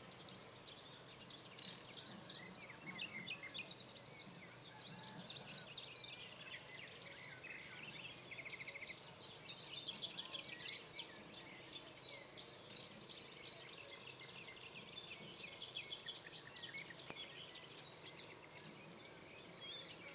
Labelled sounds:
Green Warbler (Phylloscopus nitidus)
- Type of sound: song